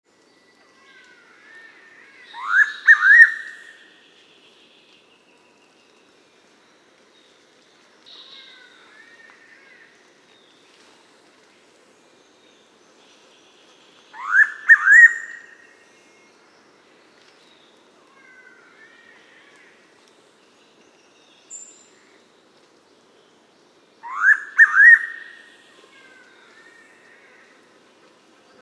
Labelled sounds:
Noisy Pitta (Pitta versicolor)
- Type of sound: song
- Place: Lamington NP, Australia
- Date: 2011-12-28 05:50